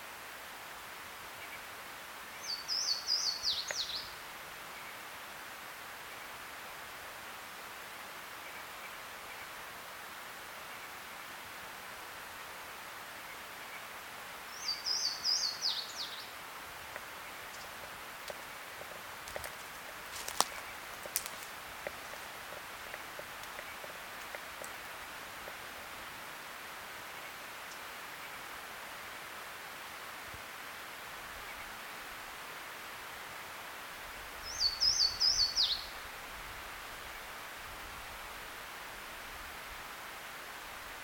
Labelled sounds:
Louisiana Waterthrush (Parkesia motacilla)
- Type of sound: song
- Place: New Jersey Audubon's Scherman Hoffman Wildlife Sanctuary (near Bernardsville), Somerset County, New Jersey, United States
- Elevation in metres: 130
- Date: 2020-04-17 08:00
- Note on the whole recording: Audubon Nature Preserve